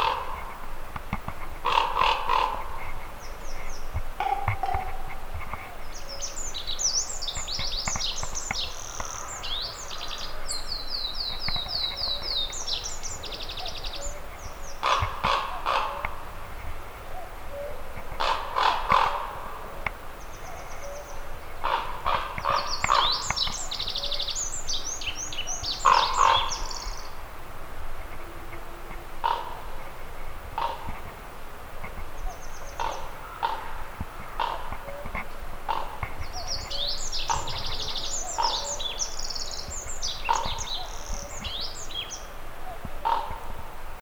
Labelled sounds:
Northern Raven (Corvus corax)
- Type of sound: call